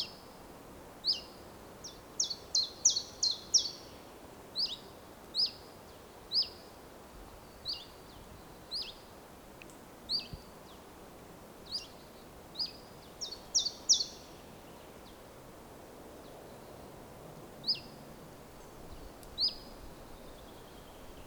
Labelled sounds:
Common Chiffchaff (Phylloscopus collybita)